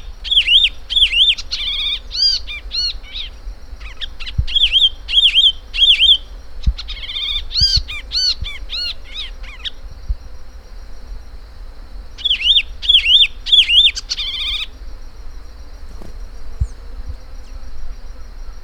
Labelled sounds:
Grey-eyed Greenlet (Hylophilus amaurocephalus)
- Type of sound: song